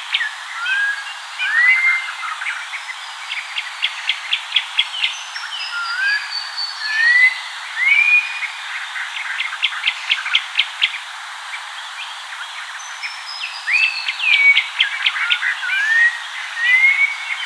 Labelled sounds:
Tanzanian Illadopsis (Illadopsis distans)